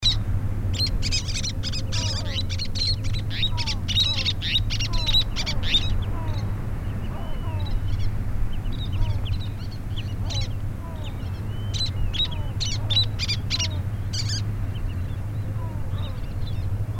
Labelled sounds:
Least Tern (Sternula antillarum)
- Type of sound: flight call
- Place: Martha's Vineyard, MA, United States
- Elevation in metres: 0
- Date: 2005-08-06